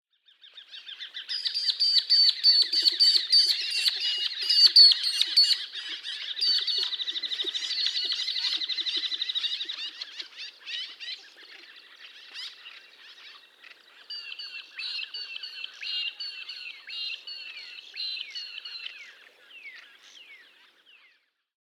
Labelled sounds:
Magpie-lark (Grallina cyanoleuca)
- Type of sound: alarm call, song
- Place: Mount Wood Homestead area, Sturt NP, New South Wales, Australia
- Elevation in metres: 130
- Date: 2020-08-27 16:00